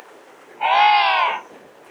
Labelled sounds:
Emperor Penguin (Aptenodytes forsteri)
- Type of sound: call
- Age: adult
- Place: Weddell Sea, 63km south of Snow HIll Island, Antarctica
- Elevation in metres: 0
- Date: 2024-02-26 10:30
- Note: two individuals, one calling. at sea on frozen ice